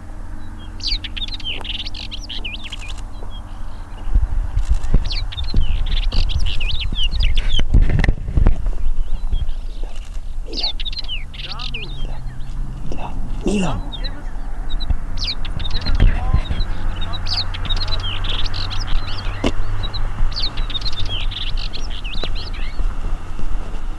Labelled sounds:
Northern Wheatear (Oenanthe oenanthe)
- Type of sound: song